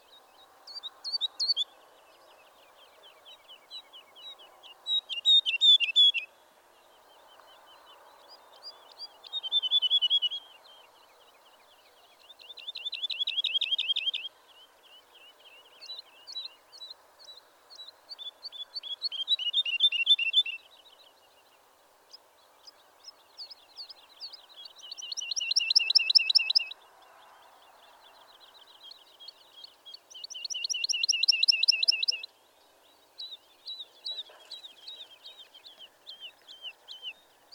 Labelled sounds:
Woodlark (Lullula arborea)
- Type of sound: song